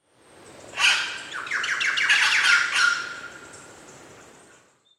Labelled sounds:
Red Wattlebird (Anthochaera carunculata)
- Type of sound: call, song
- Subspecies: carunculata
- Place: New England National Park, New South Wales, Australia
- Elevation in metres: 1400
- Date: 2016-07-19 07:30